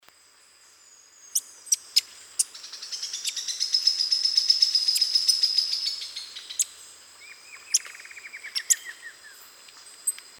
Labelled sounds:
Buff-fronted Foliage-gleaner (Dendroma rufa)
- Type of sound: song
- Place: Paratí. Patrimônio, Brazil
- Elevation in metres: 50
- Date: 2003-11-10 08:30